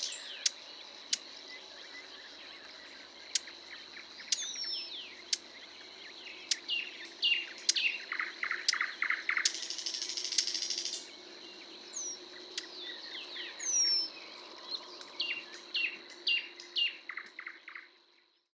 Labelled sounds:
Lesser Whitethroat (Curruca curruca)
- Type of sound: call